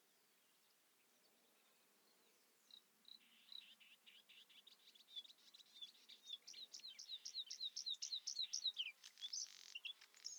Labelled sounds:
Bluethroat (Luscinia svecica)
- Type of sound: song
- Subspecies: cyanecula
- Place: Celles, Hainaut, Wallonie, Belgium
- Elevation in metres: 20
- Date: 2016-05-16 06:00